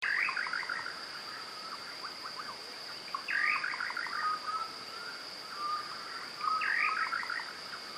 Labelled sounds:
Little Nightjar (Setopagis parvula)
- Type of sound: song
- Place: Porto Estrela, Mato Grosso, Brazil
- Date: 2017-08-29 05:30
- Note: In Brazil Hydropsalis parvula (Gould, 1837) (Piacentini et al., 2015)